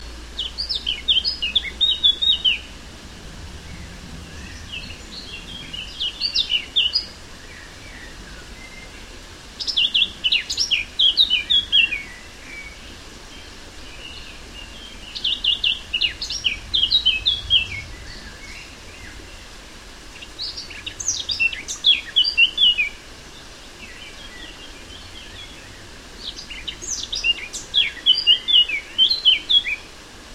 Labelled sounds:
Eurasian Blackcap (Sylvia atricapilla)
- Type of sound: call
- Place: Bonrepos, Hautes-Pyrénées, Occitanie, France
- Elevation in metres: 500
- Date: 2017-06-03 13:30